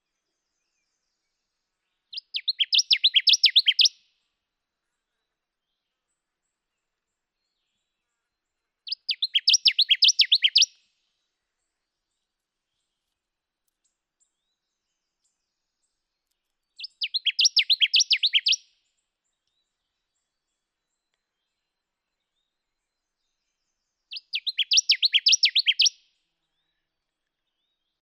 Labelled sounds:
Connecticut Warbler (Oporornis agilis)
- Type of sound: song